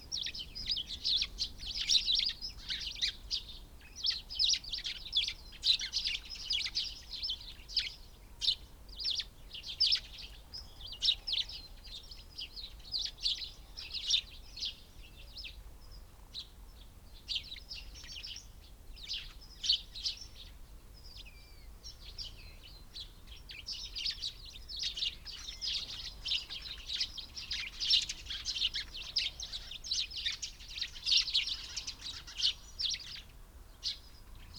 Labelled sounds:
Eurasian Tree Sparrow (Passer montanus)
- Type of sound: call